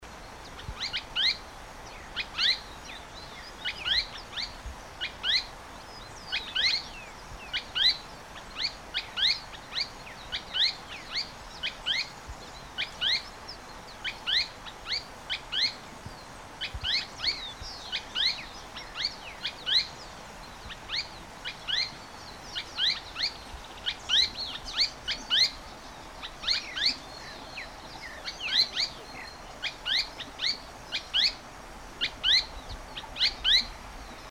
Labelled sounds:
Azara's Spinetail (Synallaxis azarae)
- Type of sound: Song
- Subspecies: media
- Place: Salento (alrededores), Quindio, Colombia
- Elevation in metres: 2000
- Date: 1998-09-19 11:36